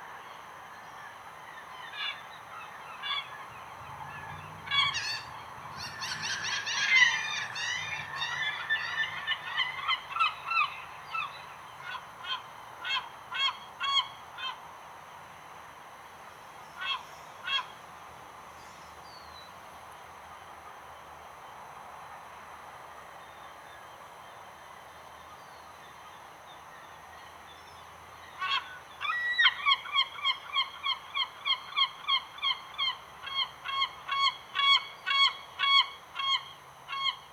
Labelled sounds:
American Herring Gull (Larus smithsonianus)
- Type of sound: call